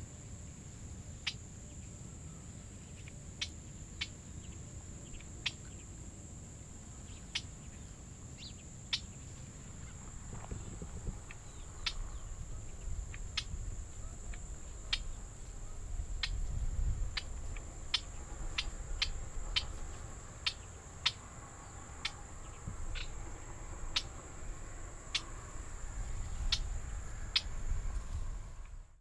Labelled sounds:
Clamorous Reed Warbler (Acrocephalus stentoreus)
- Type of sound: call